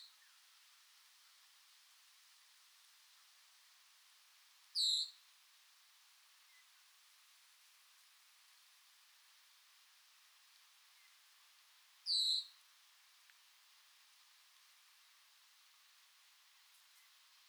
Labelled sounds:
Blue Whistling Thrush (Myophonus caeruleus)